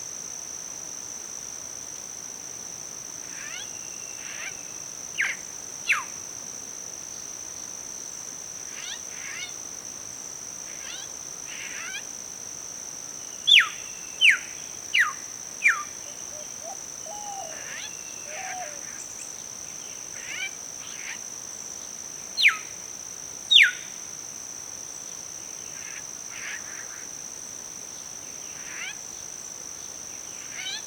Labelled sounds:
Sri Lanka Hill Myna (Gracula ptilogenys)
- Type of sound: song